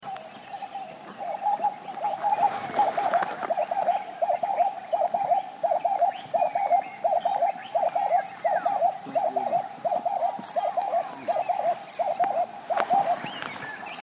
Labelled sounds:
Vinaceous Dove (Streptopelia vinacea)
- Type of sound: song
- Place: Mole National Park, Ghana
- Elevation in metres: 460
- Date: 2014-03-03 09:00